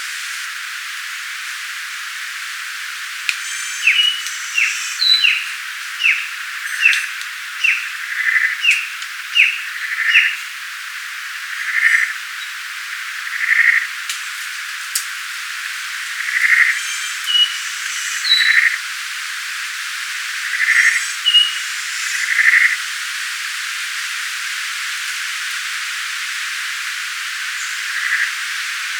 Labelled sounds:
Forest Batis (Batis mixta)
- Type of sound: call